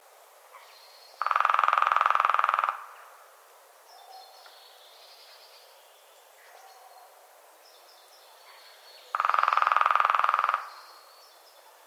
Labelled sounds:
Lesser Spotted Woodpecker (Dryobates minor)
- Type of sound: drumming
- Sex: female
- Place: Chevroux, Broye-Vully, Vaud, Switzerland
- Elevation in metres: 440
- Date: 2017-02-26 13:00